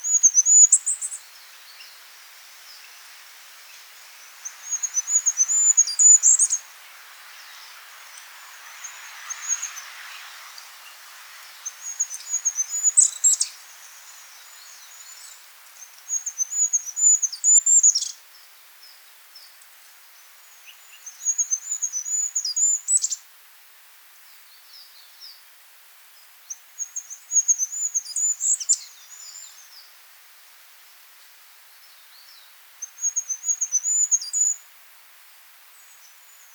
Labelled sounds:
Goldcrest (Regulus regulus)
- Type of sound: song